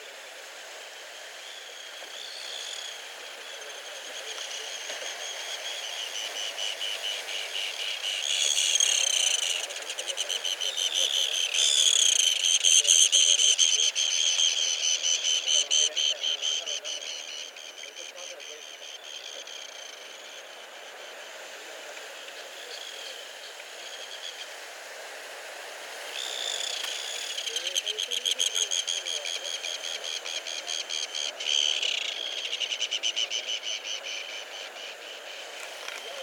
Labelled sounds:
Red-billed Tropicbird (Phaethon aethereus)
- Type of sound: call, flight call
- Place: Barra de Potosí, Petatlán, Guerrero, Mexico
- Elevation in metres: 10
- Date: 2021-12-14 09:00